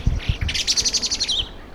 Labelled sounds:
Common Blackbird (Turdus merula)
- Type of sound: alarm call
- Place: Gimillan, Cogne, Valle d'Aosta, Italy
- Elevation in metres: 1787
- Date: 2024-04-05 08:40